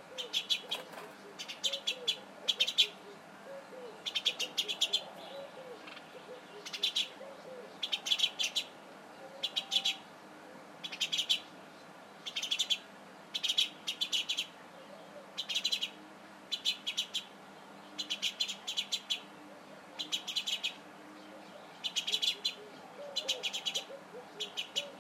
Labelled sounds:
House Sparrow (Passer domesticus)
- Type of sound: alarm call